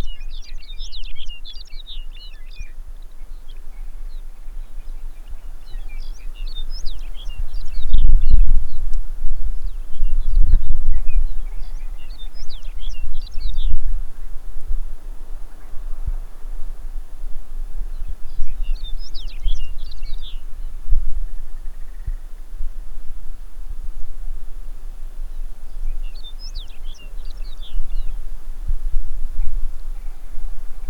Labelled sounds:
Lapland Longspur (Calcarius lapponicus)
- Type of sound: song